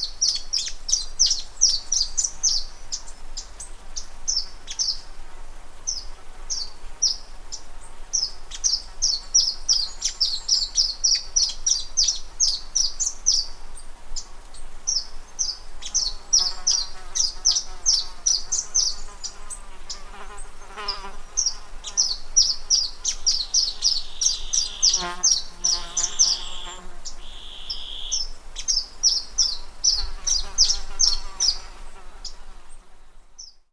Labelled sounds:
Chestnut-bellied Flowerpiercer (Diglossa gloriosissima)
- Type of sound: song